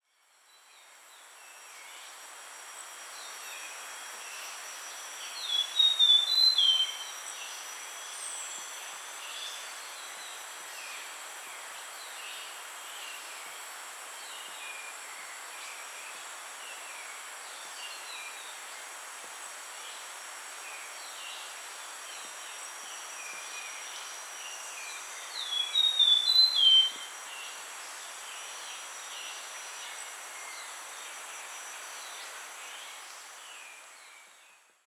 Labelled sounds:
Brown Fulvetta (Alcippe brunneicauda)
- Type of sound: call, song
- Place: Jerantut District (near Kuala Tahan), Pahang, Malaysia
- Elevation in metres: 120
- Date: 2023-08-27 10:00